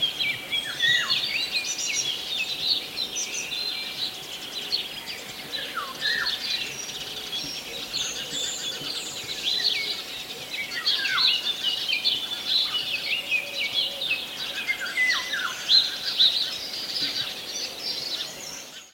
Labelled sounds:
Eurasian Golden Oriole (Oriolus oriolus)
- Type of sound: song